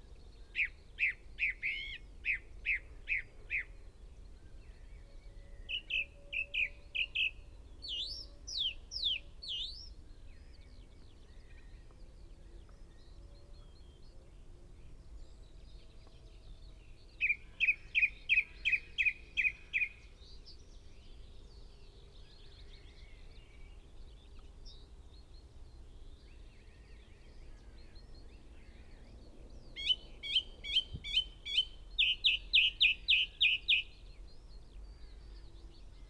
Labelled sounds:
Song Thrush (Turdus philomelos)
- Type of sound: song